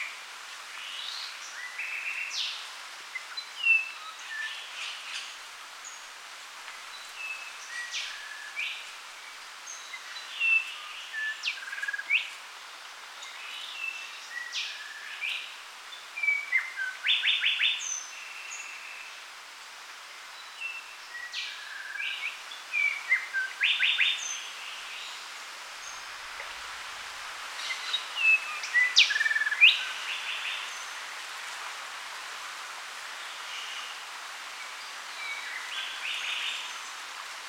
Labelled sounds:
Sinaloa Wren (Thryophilus sinaloa)
- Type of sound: call